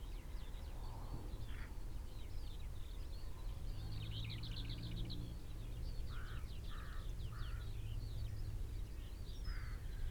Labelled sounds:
Lesser Whitethroat (Curruca curruca)
- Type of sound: song